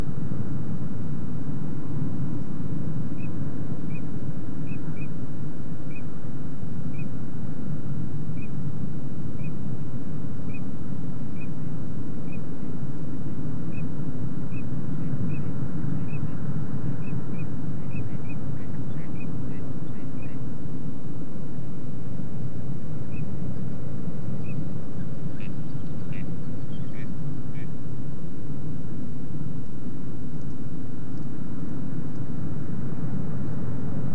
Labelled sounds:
Eurasian Teal (Anas crecca)
- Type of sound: nocturnal flight call
- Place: Tacumshane, Wexford, County Wexford, Ireland
- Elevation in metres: 0
- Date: 2022-01-10 00:00